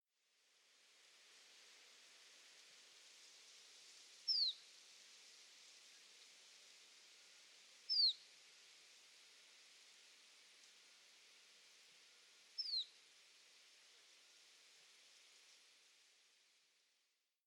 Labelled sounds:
Iberian Chiffchaff (Phylloscopus ibericus)
- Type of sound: call
- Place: Sakana (near Etxarri-Aranatz), Navarra, Navarra, Spain
- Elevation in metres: 500
- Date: 2020-08-13 10:30